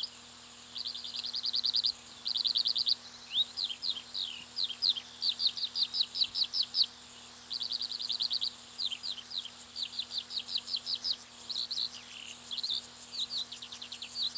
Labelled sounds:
Eurasian Skylark (Alauda arvensis)
- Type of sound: song